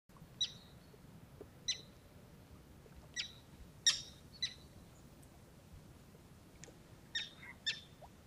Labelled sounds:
Common Tern (Sterna hirundo)
- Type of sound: call
- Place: Brandenburg (near Friedland), Brandenburg, Germany
- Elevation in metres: 40
- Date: 2017-07-24 07:28